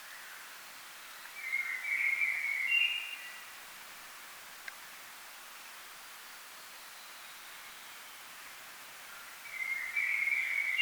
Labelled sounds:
Dapple-throat (Arcanator orostruthus)
- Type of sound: song